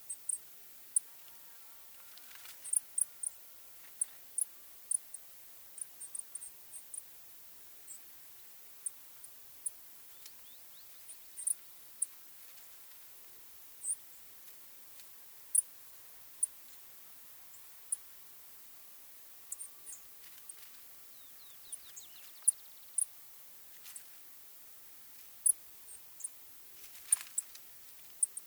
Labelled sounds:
Black-chinned Sparrow (Spizella atrogularis)
- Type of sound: call